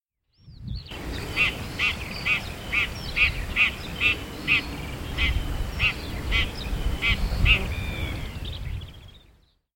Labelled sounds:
Red-backed Shrike (Lanius collurio)
- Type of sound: call
- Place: Berlin, Berlin, Germany
- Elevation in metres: 70
- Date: 2014-05-10 00:00